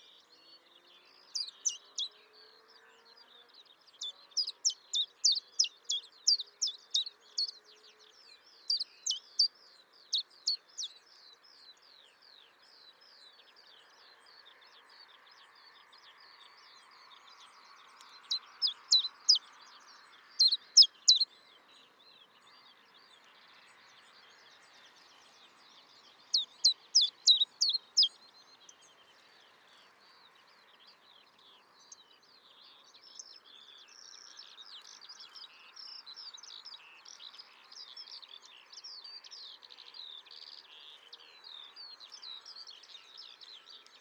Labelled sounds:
Common Chiffchaff (Phylloscopus collybita)